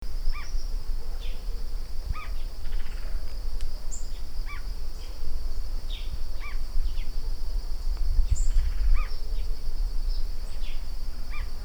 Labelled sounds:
Plain Antvireo (Dysithamnus mentalis)
- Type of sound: call
- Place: Distrito Metropolitano de Quito, Pichincha, Parroquia Nanegalito, Nueva Granada, Hacienda Los Yumbos, Ecuador
- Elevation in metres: 1600
- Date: 2020-08-16 09:05